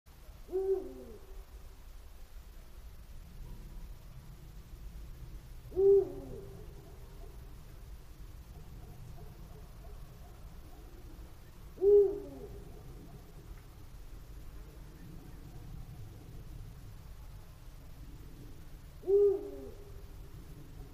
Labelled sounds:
Eurasian Eagle-Owl (Bubo bubo)
- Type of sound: song
- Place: Velehrad, Uherské Hradiště, Zlínský kraj, Czech Republic
- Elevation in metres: 50
- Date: 2021-03-24 18:45